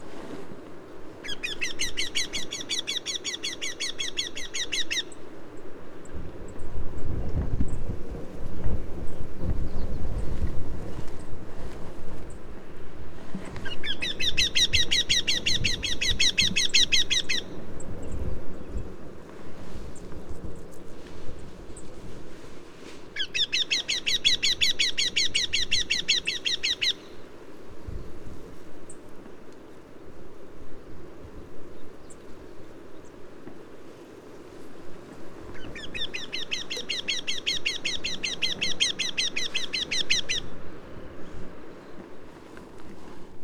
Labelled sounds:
Eurasian Wryneck (Jynx torquilla)
- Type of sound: song
- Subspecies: chinensis
- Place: Amgu, Terneysky District, Primorsky Krai, Russian Federation
- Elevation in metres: 10
- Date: 2011-05-31 11:30